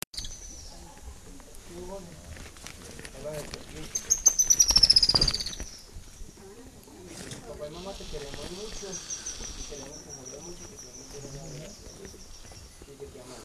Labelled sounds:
Streak-capped Spinetail (Cranioleuca hellmayri)
- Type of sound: song
- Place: RNA El Dorado, Sierra de Santa Marta, Magdalena, Colombia
- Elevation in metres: 1800